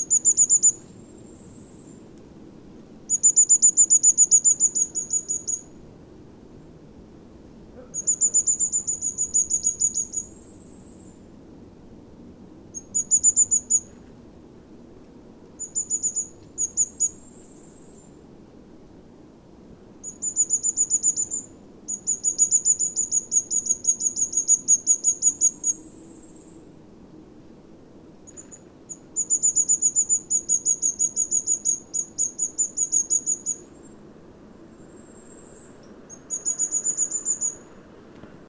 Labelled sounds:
Common Firecrest (Regulus ignicapilla)
- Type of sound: call